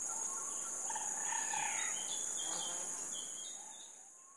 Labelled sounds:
Rufous-sided Broadbill (Smithornis rufolateralis)
- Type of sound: song
- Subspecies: rufolateralis
- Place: Forêt classée du Mont Tonkoui, Man, Montagnes District, Ivory Coast
- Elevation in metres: 1100
- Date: 2022-01-25 18:00